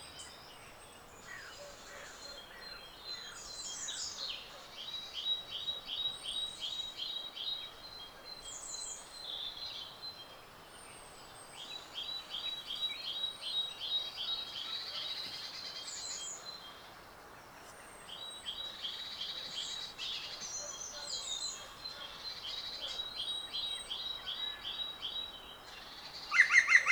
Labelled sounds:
European Green Woodpecker (Picus viridis)
- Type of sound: song